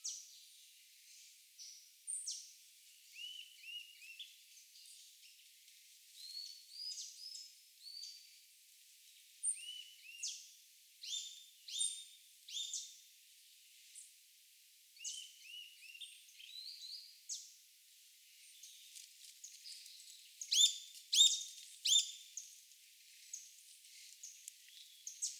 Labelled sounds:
Zimmer's Flatbill (Tolmomyias assimilis)
- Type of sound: song